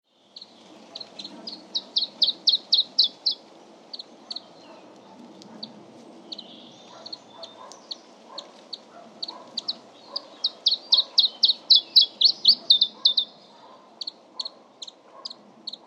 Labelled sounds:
Iberian Chiffchaff (Phylloscopus ibericus)
- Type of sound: subsong
- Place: Xinzo, Brión, A Coruña, Galicia, Spain
- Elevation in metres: 100
- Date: 2022-04-23 19:30
- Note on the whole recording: "Sttutering song". cfr Phylloscopus ibericus subsong